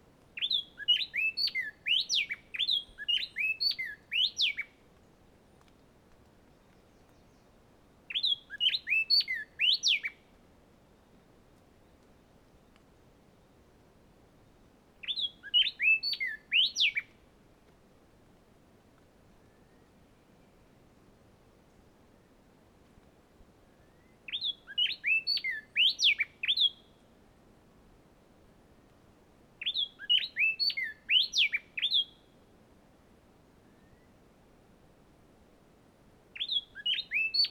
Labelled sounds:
Grey-breasted Wood Wren (Henicorhina leucophrys)
- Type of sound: ? song